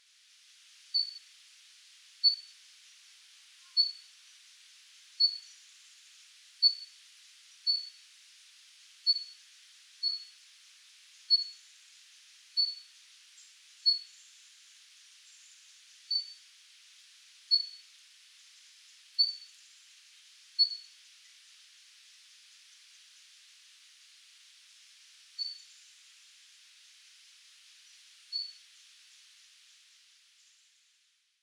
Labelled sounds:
Sakhalin Leaf Warbler (Phylloscopus borealoides)
- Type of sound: call
- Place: Tad Houa Khone, Sekong, Laos
- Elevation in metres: 140
- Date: 2022-01-30 17:00